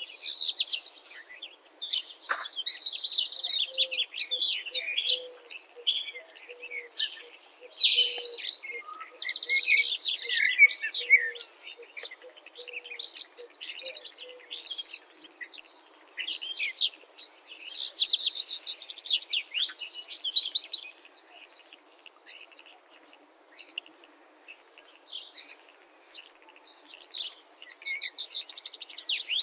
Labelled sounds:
Black Redstart (Phoenicurus ochruros)
- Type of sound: song